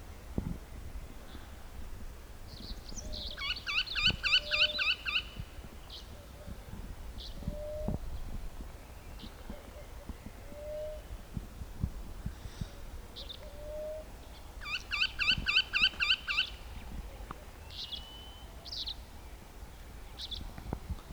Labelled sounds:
Red-throated Wryneck (Jynx ruficollis)
- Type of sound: call